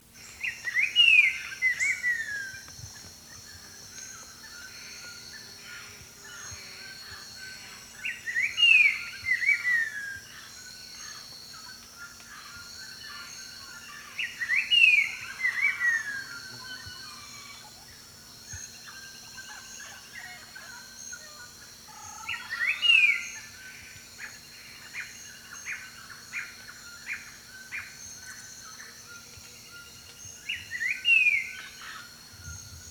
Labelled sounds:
Slate-colored Grosbeak (Saltator grossus)
- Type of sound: song
- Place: Carajás, Salobo area, Pará, Brazil
- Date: 2005-01-12 08:00
- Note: ID certainty 100%. (Archiv. tape 352 side B track 9 seq. A)